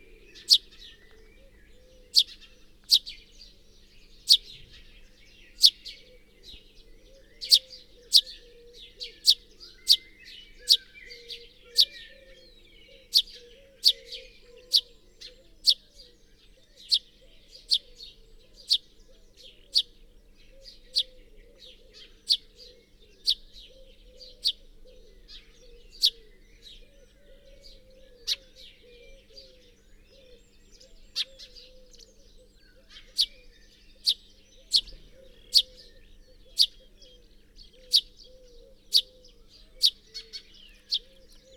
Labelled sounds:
Eurasian Tree Sparrow (Passer montanus)
- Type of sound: call